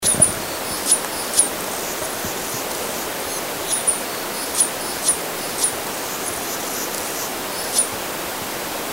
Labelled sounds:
Anna's Hummingbird (Calypte anna)
- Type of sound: song
- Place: Red Rocks Canyon, Las Vegas, Nevada, United States
- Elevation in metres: 800
- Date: 2009-03-06
- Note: Singing from a lone snag next to a spring